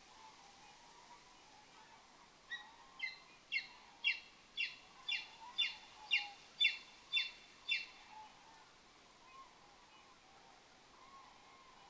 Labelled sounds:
Greater Spotted Eagle (Clanga clanga)